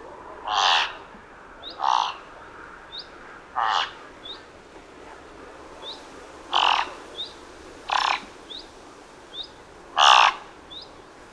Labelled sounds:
Thick-billed Raven (Corvus crassirostris)
- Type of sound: call